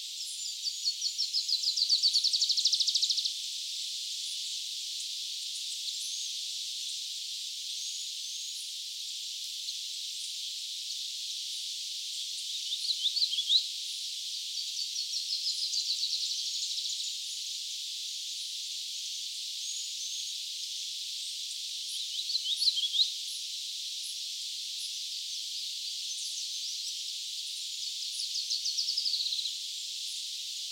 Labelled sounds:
Black-crested Warbler (Myiothlypis nigrocristata)
- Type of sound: song
- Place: Cajamarca, Tolima, Colombia
- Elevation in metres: 2550
- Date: 2013-03-22 10:30